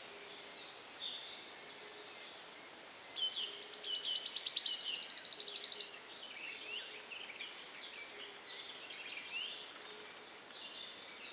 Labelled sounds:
Wood Warbler (Phylloscopus sibilatrix)
- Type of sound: song